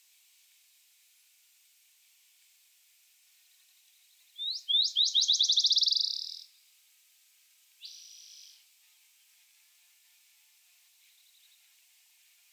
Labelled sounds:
Black-chinned Sparrow (Spizella atrogularis)
- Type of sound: song